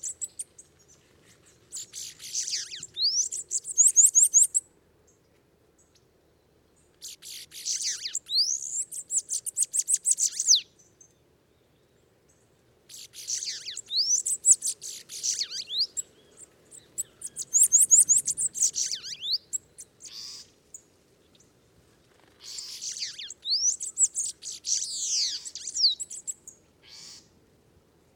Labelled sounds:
Bananaquit (Coereba flaveola)
- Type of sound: song